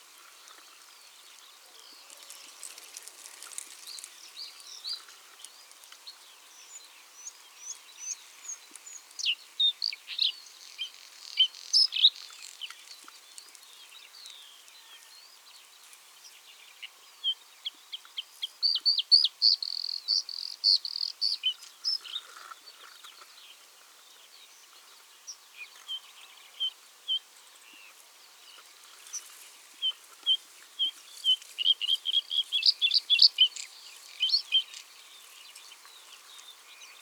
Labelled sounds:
Bluethroat (Luscinia svecica)